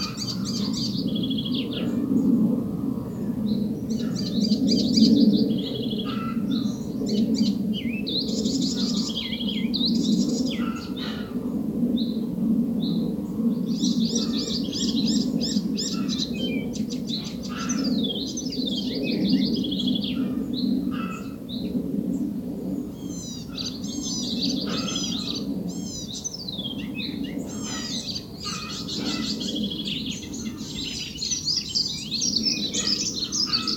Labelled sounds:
Icterine Warbler (Hippolais icterina)
- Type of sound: song